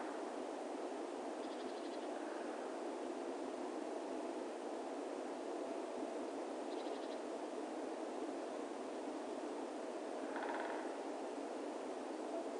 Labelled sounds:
Great Tit (Parus major)
- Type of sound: song